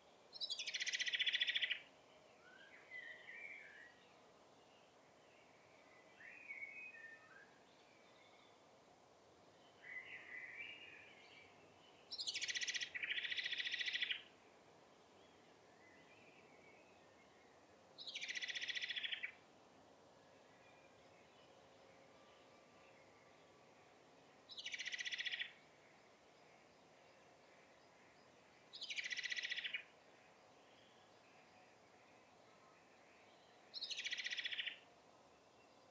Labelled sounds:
Common Blackbird (Turdus merula)
- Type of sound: alarm call